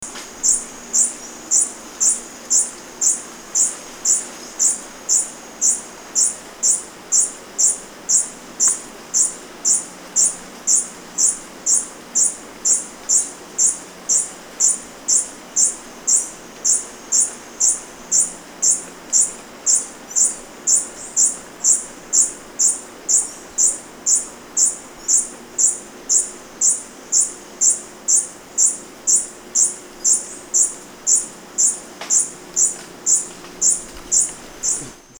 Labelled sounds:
Long-tailed Hermit (Phaethornis superciliosus)
- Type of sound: canto
- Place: Propriedade da CDI, Maraba-PA, Pará, Brazil
- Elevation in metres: 120
- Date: 2014-07-16 10:10
- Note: habitat:Amazônia; recorder:Sony PCM-M10; microphone:Sennheiser ME-066; volume setting:??; weather:Ensolarado